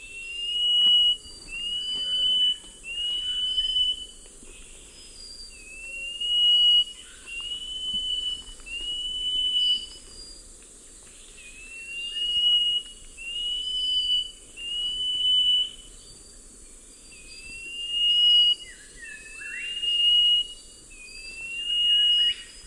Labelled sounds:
Crossley's Vanga (Mystacornis crossleyi)
- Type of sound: song
- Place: Bealanana, Bealanana, Mahajanga, Madagascar
- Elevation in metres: 1200
- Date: 2017-11-13 09:30